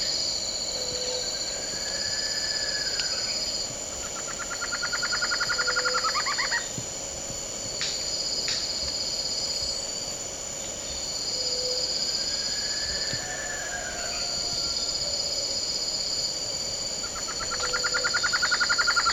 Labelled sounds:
Amazonian Antshrike (Thamnophilus amazonicus)
- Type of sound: song